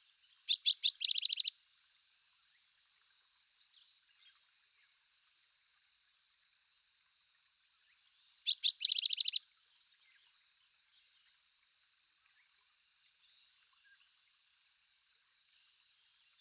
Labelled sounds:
Oaxaca Sparrow (Aimophila notosticta)
- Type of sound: song